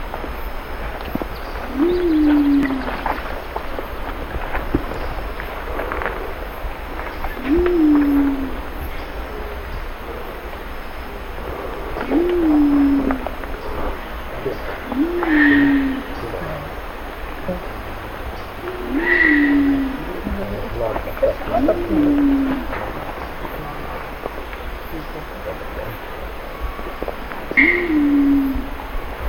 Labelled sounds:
Pied Imperial Pigeon (Ducula bicolor)
- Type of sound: song
- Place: Weda, Central Halmahera, North Maluku, Indonesia
- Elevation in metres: 80
- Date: 2015-10-26 16:00